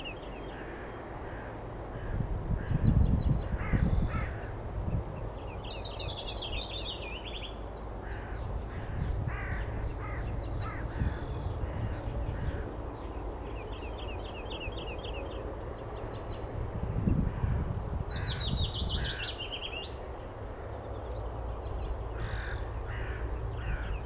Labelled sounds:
Willow Warbler (Phylloscopus trochilus)
- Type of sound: song